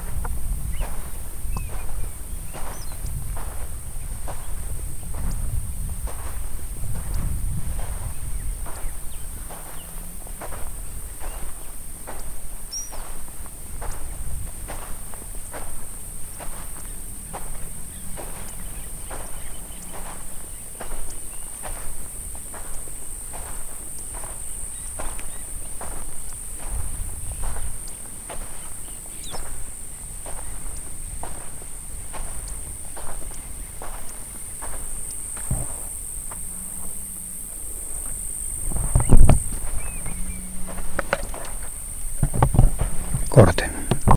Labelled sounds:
Ibera Seedeater (Sporophila digiacomoi)
- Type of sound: call